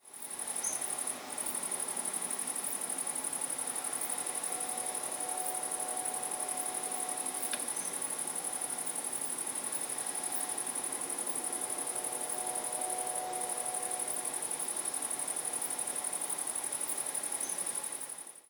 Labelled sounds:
Tree Pipit (Anthus trivialis)
- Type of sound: nocturnal flight call
- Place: Ballan-Miré, Indre-et-Loire, Centre, France
- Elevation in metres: 90
- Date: 2020-08-10 03:50